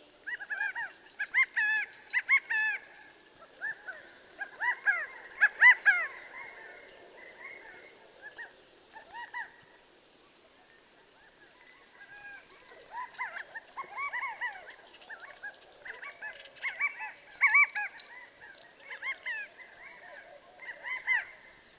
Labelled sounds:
California Quail (Callipepla californica)